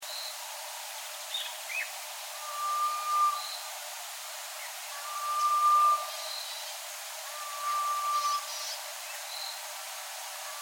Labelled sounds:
Grey-headed Bushshrike (Malaconotus blanchoti)
- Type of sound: call
- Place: Hoedspruit, South Africa
- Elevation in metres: 550
- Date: 2020-04-05 06:00